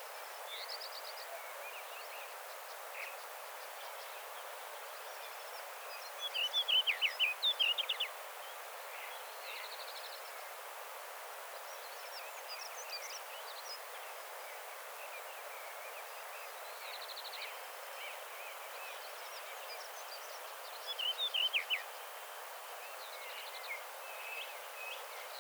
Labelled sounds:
Common Rock Thrush (Monticola saxatilis)
- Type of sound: song